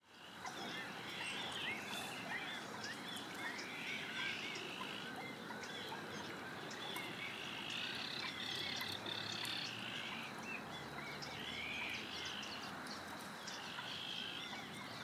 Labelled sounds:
Iberian Magpie (Cyanopica cooki)
- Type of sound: call, flight call
- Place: Ribeira da Assêca - Ponte São Domingos, Tavira, Faro, Portugal
- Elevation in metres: 10
- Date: 2022-01-26 17:32